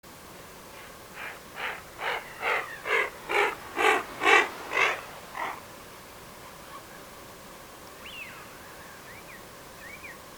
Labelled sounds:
Eurasian Wigeon (Mareca penelope)
- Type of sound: flight call
- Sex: female
- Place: Momskiy Natsional'nyy Ulus, Sakha Republic, Russian Federation
- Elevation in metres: 500
- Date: 2021-06-12 16:00